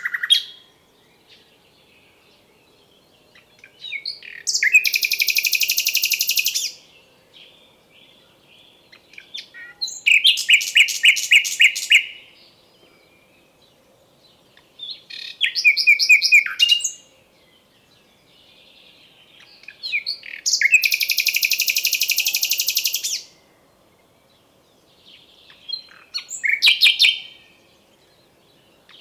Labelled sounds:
Common Nightingale (Luscinia megarhynchos)
- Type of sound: song